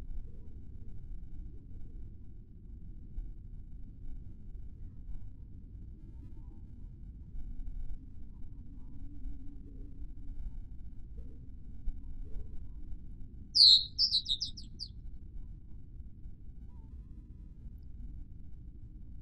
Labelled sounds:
Blue Whistling Thrush (Myophonus caeruleus)
- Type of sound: call
- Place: Sarahan, Shimla, Himachal Pradesh, India
- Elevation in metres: 2200
- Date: 2013-01-02 17:30